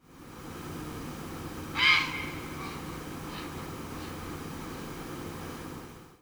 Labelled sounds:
Grey Heron (Ardea cinerea)
- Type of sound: nocturnal flight call
- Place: Riverside Cottages, Deanston, United Kingdom
- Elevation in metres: 30
- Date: 2022-04-19 02:09